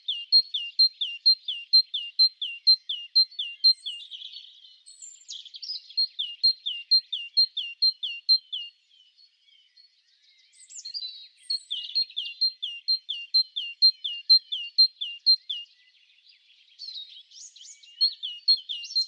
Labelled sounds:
Great Tit (Parus major)
- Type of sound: song